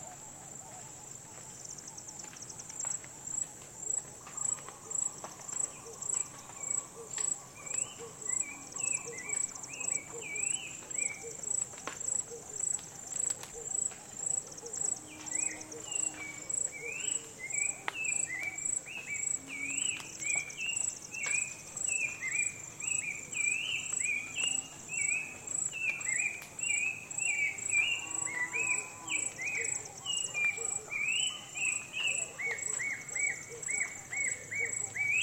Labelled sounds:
African Thrush (Turdus pelios)
- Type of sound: song